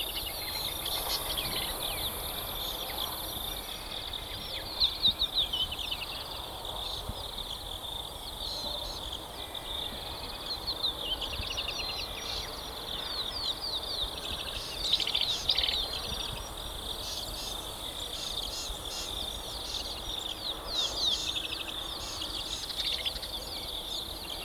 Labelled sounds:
Rattling Cisticola (Cisticola chiniana)
- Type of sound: call